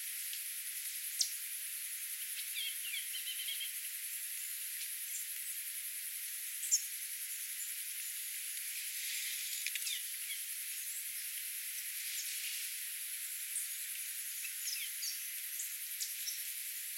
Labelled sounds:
Chestnut-breasted Chlorophonia (Chlorophonia pyrrhophrys)
- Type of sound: song
- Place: Cajamarca, Tolima, Colombia
- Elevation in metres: 2900
- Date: 2013-03-23 11:49